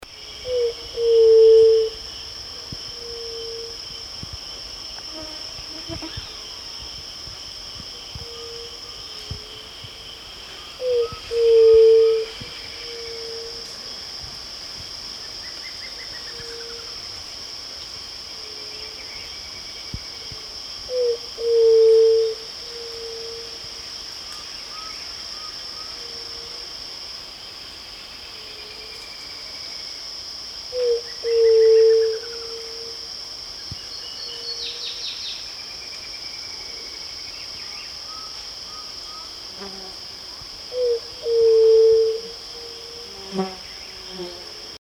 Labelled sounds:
White-tipped Dove (Leptotila verreauxi)
- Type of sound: song
- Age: adult
- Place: Poconé, Mato Grosso, Brazil
- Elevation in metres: 120
- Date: 2020-11-02 08:30